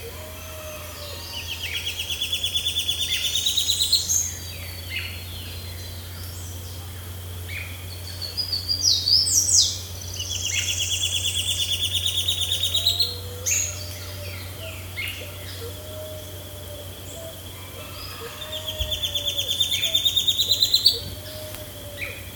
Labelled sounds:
Rufous Gnateater (Conopophaga lineata)
- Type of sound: song
- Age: adult
- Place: Parque Provincial Araucaria, San Pedro, Misiones, Argentina
- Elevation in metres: 550
- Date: 2019-10-25 05:54